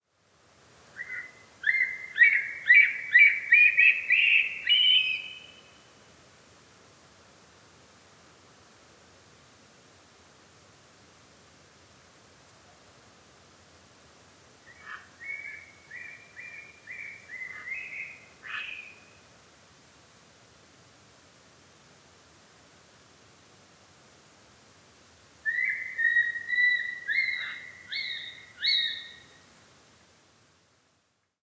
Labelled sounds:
Eurasian Pygmy Owl (Glaucidium passerinum)
- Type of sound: song
- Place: Sönnerstgrundet, Umeå, Västerbottens län, Sweden
- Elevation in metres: 0
- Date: 2022-09-05 04:00
- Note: Intervals between vocalizations shortened. Unattended recording